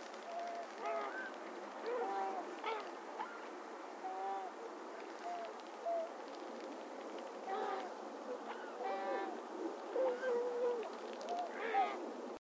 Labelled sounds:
Tundra Swan (Cygnus columbianus)
- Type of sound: call